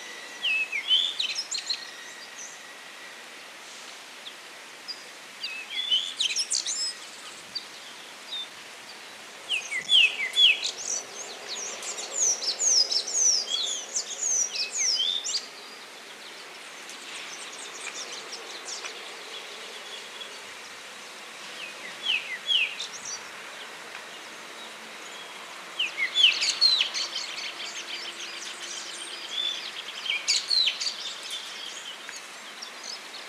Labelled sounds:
Great Thrush (Turdus fuscater)
- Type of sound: song